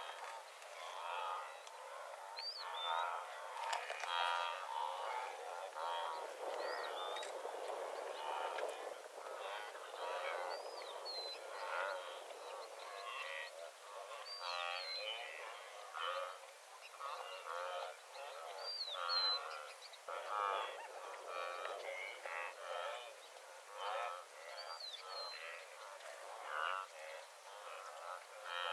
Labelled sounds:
Rufous-naped Lark (Mirafra africana)
- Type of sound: call